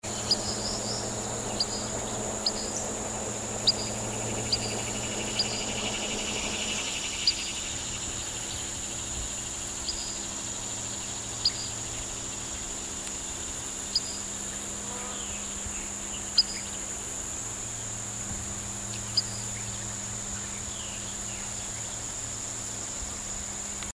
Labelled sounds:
Spotted Sandpiper (Actitis macularius)
- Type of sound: call
- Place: Rankin Bottoms, White Pine, Tennessee, United States
- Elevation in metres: 300
- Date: 2012-09-04 11:30
- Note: Given by a bird that had just flown to the far bank next to the woods